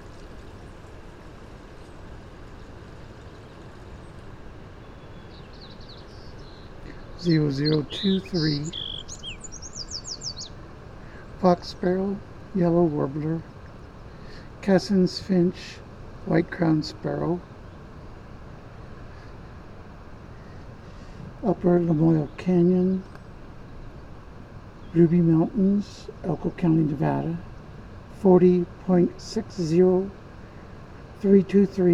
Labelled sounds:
Slate-colored Fox Sparrow (Passerella schistacea)